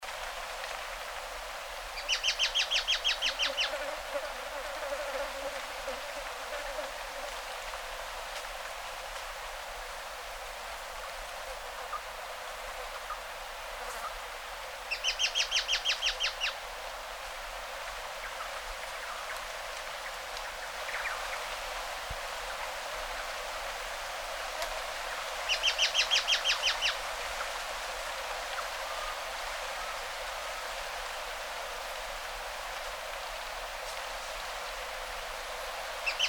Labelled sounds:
Fuscous Flycatcher (Cnemotriccus fuscatus)
- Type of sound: call
- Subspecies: bimaculatus
- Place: Yacuma province, Beni department, Bolivia
- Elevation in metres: 140
- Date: 2006-08-30 15:25